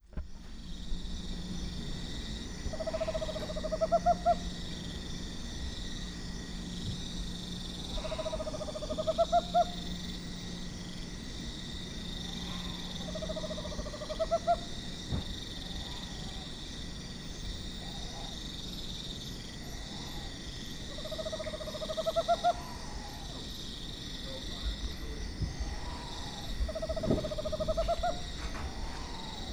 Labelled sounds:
Tropical Screech Owl (Megascops choliba)
- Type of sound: song
- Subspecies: cruciger
- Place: Cola Creek, Suriname
- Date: 2023-02-16 22:00